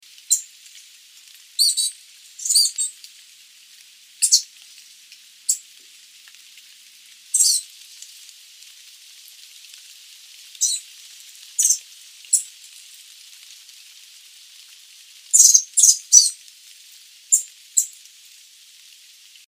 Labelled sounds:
Sooty Babbler (Stachyris herberti)
- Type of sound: call?
- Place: Phong Nha-Ke Bang National Park, Vietnam
- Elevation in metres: 130
- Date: 2010-03-16